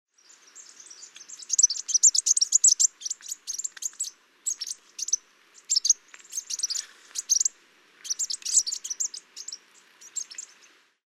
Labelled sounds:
Green-tailed Sunbird (Aethopyga nipalensis)
- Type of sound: call
- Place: Eagle Nest pass area, Arrunachal Pradesh, India
- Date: 2018-03-31 06:30